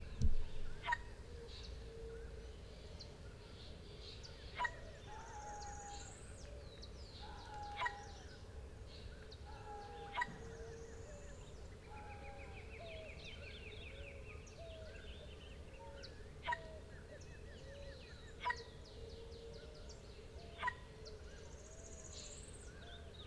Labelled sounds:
Plush-crested Jay (Cyanocorax chrysops)
- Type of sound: call
- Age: adult
- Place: Departamento Colón, Entre Ríos, Argentina
- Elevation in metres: 30
- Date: 2020-09-17 07:30